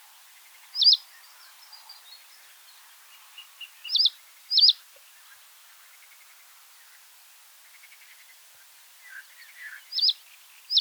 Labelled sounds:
Common Reed Bunting (Emberiza schoeniclus)
- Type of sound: call
- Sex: male
- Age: adult
- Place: Gmina Podegrodzie (near Podrzecze), nowosądecki, Małopolskie, Poland
- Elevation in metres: 300
- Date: 2020-06-20 06:30